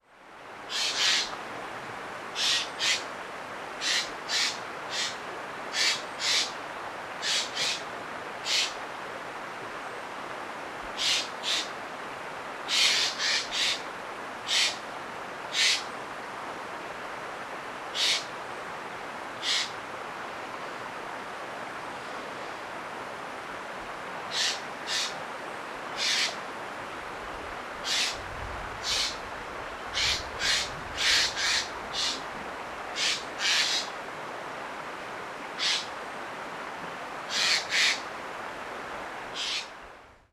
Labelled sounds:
Eurasian Jay (Garrulus glandarius)
- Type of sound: call
- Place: Terra de Soneira (near Camariñas), A Coruña, Galicia, Spain
- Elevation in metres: 20
- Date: 2017-07-04 20:00